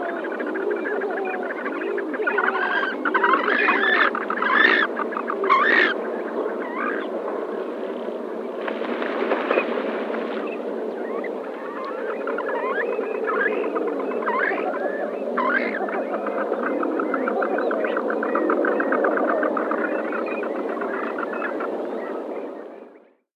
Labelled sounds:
Giant Coot (Fulica gigantea)
- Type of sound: call